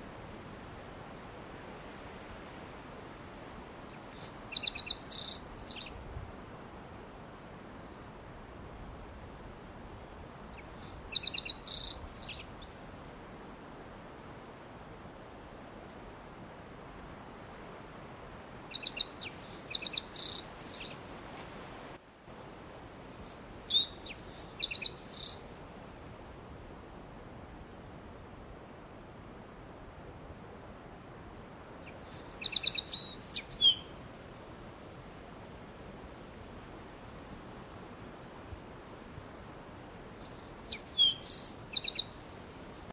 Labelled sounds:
Black-faced Bunting (Emberiza spodocephala)
- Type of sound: song